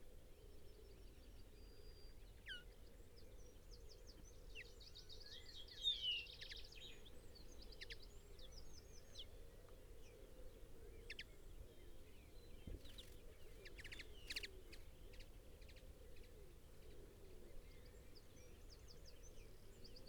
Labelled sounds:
Common Linnet (Linaria cannabina)
- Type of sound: call, flight call
- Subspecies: cannabina
- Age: adult
- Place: Ryedale District (near Weaverthorpe), North Yorkshire, England, United Kingdom
- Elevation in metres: 110
- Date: 2020-06-09 07:03
- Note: Linnet call ... dpa 4060s in parabolic to MixPre3 ... not edited ... background noise